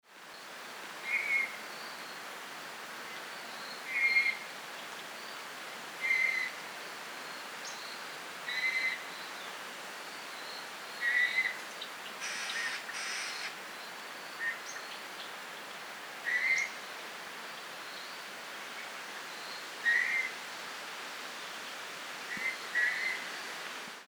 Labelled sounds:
Souza's Shrike (Lanius souzae)
- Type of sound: call
- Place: Kasanka National Park, Zambia
- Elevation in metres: 1200
- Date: 2020-03-08